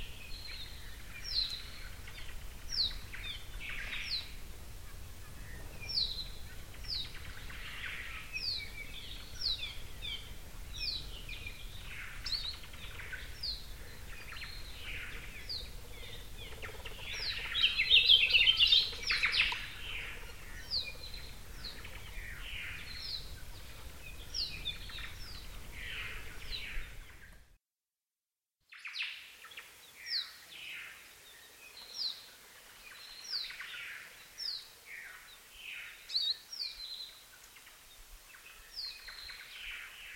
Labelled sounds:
Hawaii Akepa (Loxops coccineus)